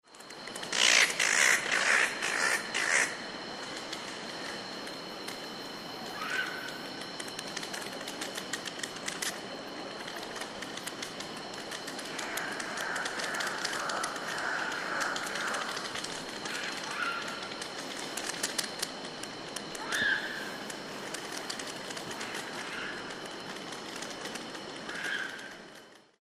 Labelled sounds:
Oilbird (Steatornis caripensis)
- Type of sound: call
- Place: PN Cueva de los Guacharos, Venezuela
- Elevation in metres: 1500
- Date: 2006-12-21 19:30
- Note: Group leaving cave. Compare to individual sounds on other recordings